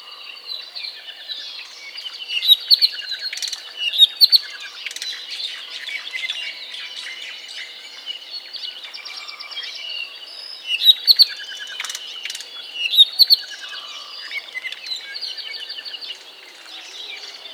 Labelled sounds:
Apapane (Himatione sanguinea)
- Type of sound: song